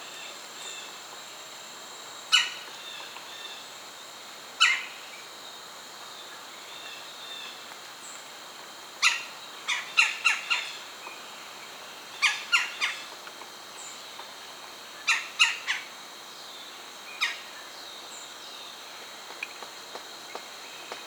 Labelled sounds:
Red-bellied Woodpecker (Melanerpes carolinus)
- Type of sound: call